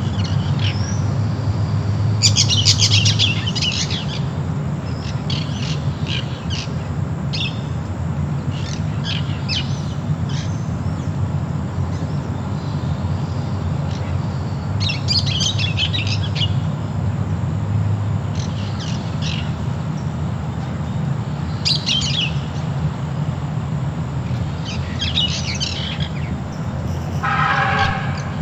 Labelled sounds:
Orange-chinned Parakeet (Brotogeris jugularis)